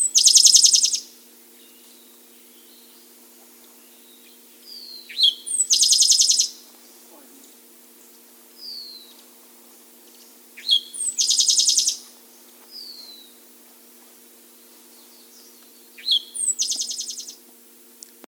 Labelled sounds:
Collared Towhee (Pipilo ocai)